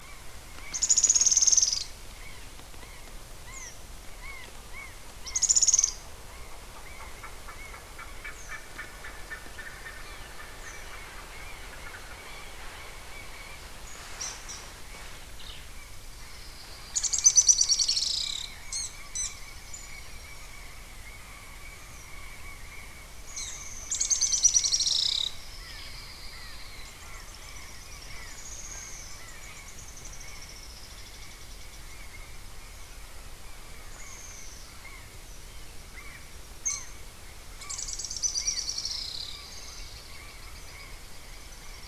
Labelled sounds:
Araucaria Tit-Spinetail (Leptasthenura setaria)
- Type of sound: song
- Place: Aparados da Serra, Rio Grande do Sul, Brazil
- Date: 2005-08-06 06:30
- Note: ID certainty 100%. (Archiv. tape 381 side A track 19 seq. A)